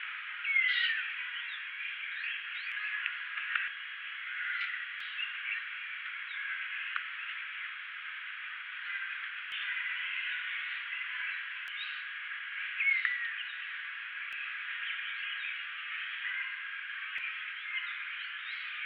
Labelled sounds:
Red-winged Starling (Onychognathus morio)
- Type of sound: call
- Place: Arusha, Arusha, Arusha Region, Tanzania
- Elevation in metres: 1500
- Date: 2018-06-08 16:30
- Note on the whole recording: In the garden of our lodge. Maybe Onychognathus morio, this time ? Sorry for the bat quality of the recording. Bernard Confirmation by James Bradley